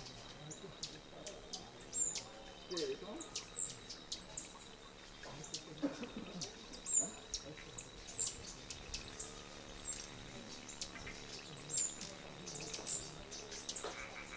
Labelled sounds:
Sierra Nevada Brushfinch (Arremon basilicus)
- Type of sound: song